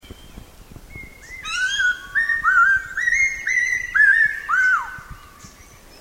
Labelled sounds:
Spotted Laughingthrush (Ianthocincla ocellata)
- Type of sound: call
- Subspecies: ocellata
- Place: Eagles Nest Pass, India
- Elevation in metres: 2700
- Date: 2013-04-04 09:30